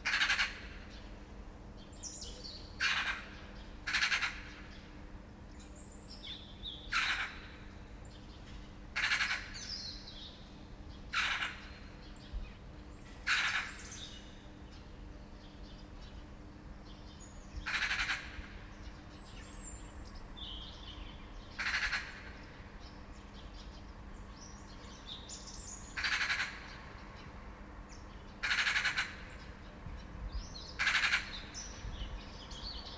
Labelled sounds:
Eurasian Magpie (Pica pica)
- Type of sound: alarm call